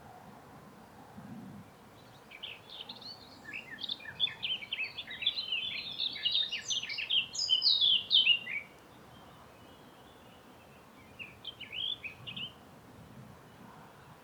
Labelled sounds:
Eurasian Blackcap (Sylvia atricapilla)